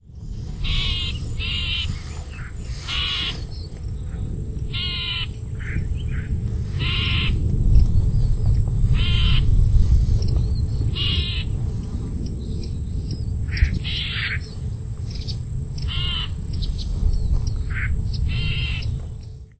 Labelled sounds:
Chinese Grassbird (Graminicola striatus)
- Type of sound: song
- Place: Tai Mo Shan, Tsuen Wan District, New Territories, Hong Kong SAR, China
- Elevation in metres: 600
- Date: 2013-08-04 08:15